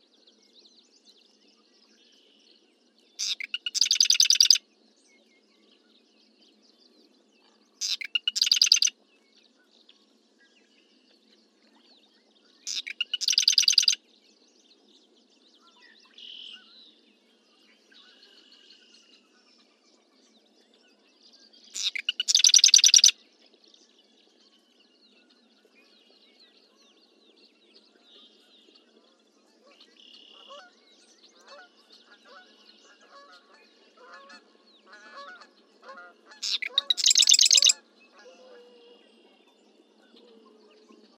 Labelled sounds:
Marsh Wren (Cistothorus palustris)
- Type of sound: song